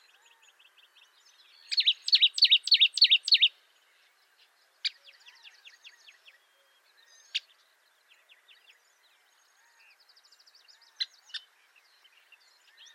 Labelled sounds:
Canyon Towhee (Melozone fusca)
- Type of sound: dawn song